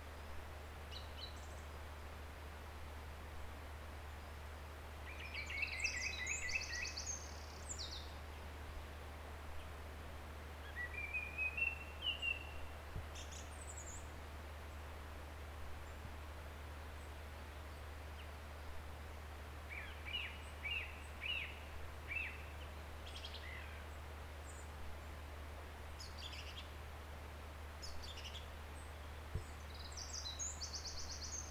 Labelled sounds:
Song Thrush (Turdus philomelos)
- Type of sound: subsong